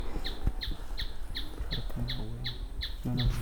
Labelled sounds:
Rock Tapaculo (Scytalopus petrophilus)
- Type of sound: song
- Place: Catas Altas, Minas Gerais, Brazil
- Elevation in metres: 1300
- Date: 2019-10-25 16:25